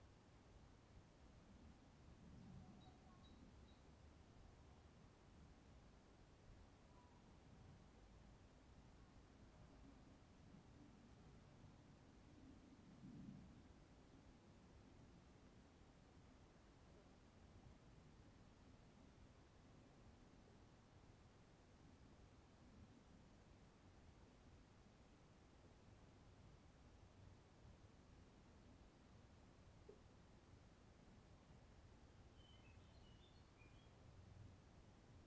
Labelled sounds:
Common Chiffchaff (Phylloscopus collybita)